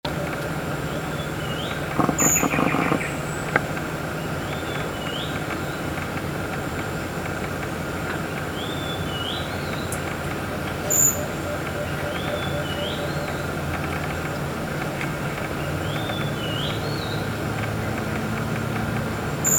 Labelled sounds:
Philippine Dwarf Kingfisher (Ceyx melanurus)
- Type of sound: call
- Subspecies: platenae
- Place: Cagayan De Oro City (near Cagayan de Oro), Misamis Oriental, Northern Mindanao, Philippines
- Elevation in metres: 50
- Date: 2017-08-22 08:30